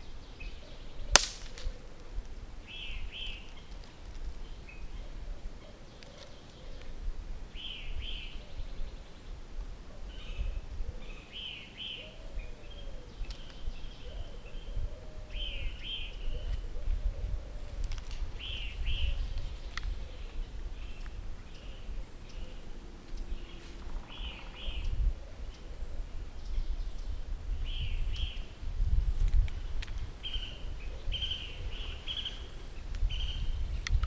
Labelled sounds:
Mangrove Vireo (Vireo pallens)
- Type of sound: song